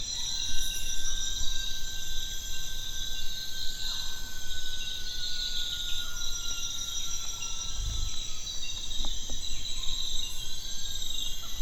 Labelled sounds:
White-winged Potoo (Nyctibius leucopterus)
- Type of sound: song
- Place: Estacion Biologica Quebrada Blanco, Peru
- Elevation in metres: 130
- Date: 2014-10-14 05:14
- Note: Probably same individual as XC199041 This bird vocalized spontaneously on the morning of October 14 2014 at about 05:10, with the waning half-moon high in the sky. It approached whistled imitations but ceased vocalizing at about 05:16. This is the first Peruvian record south of the Amazon. Habitat at this site was tall forest on a nutrient-poor terrace, with an understory of Irapay palm (Lepidocaryum tenue). The avifauna at the site has clear nutrient-poor affinities, with Crypturellus strigulosus, Notharchus ordii, Hemitriccus minimus, and Conopias parvus all present. However, the forest here is not at all stunted. Approximately 200 meters distant on the same terrace (and very near where the bird was heard initially on October 14), there is a tree ~135 cm diameter at breast height. The ground is mostly clay, and well-drained